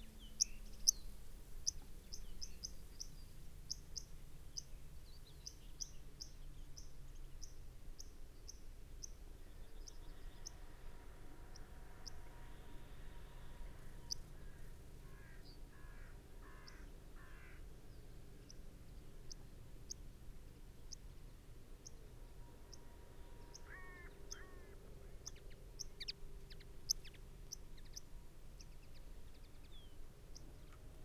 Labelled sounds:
Corn Bunting (Emberiza calandra)
- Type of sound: call